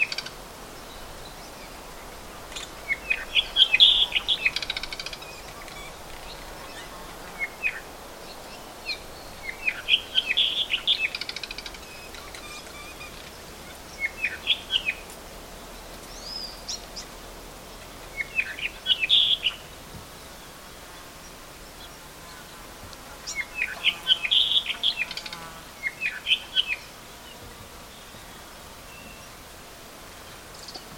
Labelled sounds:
Apapane (Himatione sanguinea)
- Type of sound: song